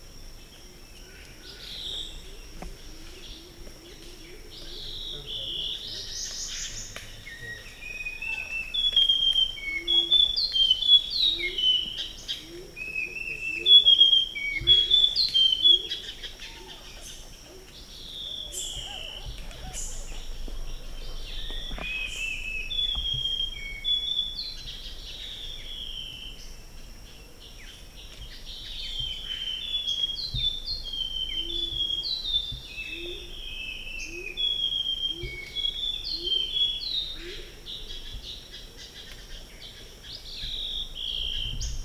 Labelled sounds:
Yellow-bellied Gerygone (Gerygone chrysogaster)
- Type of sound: song